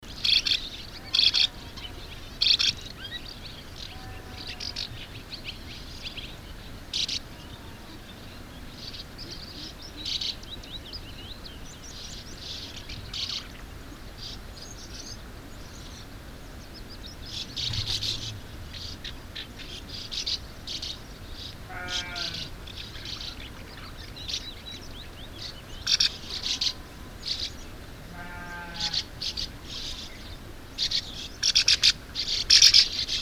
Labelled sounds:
Sand Martin (Riparia riparia)
- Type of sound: call, flight call
- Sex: female, male
- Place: Kilninver, Argyll and Bute, Scotland, United Kingdom
- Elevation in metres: 80
- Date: 2005-08-09 06:00
- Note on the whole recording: Sand martin colony soundscape ... not filtered ... parabolic on tripod ... colony was at a passing place on a single track road ... in a bank about 2m high ... and the occasional sheep